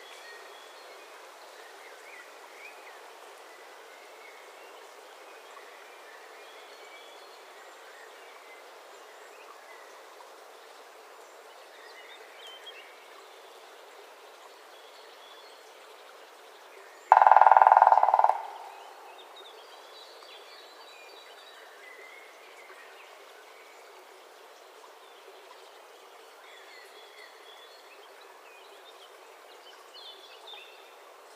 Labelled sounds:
Grey-headed Woodpecker (Picus canus)